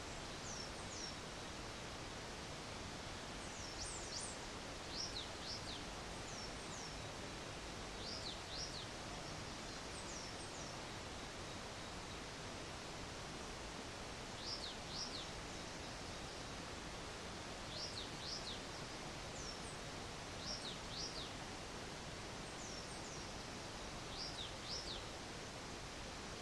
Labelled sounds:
Yellow-bellied Tit (Pardaliparus venustulus)